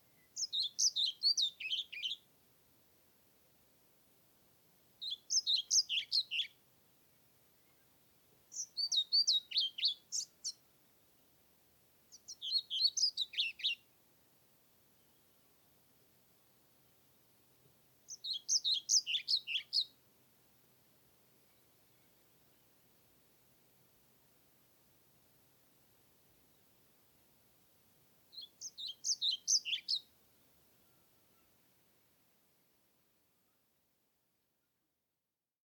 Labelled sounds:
European Pied Flycatcher (Ficedula hypoleuca)
- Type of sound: song